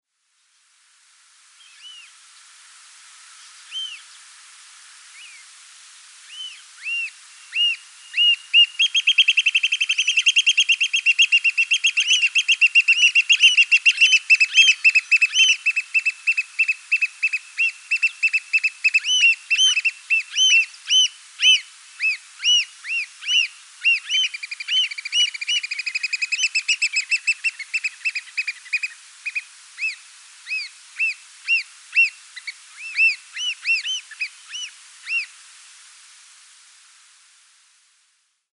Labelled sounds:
American Oystercatcher (Haematopus palliatus)
- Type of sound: song
- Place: Arroyo Maldonado, Maldonado, Uruguay
- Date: 2005-02-15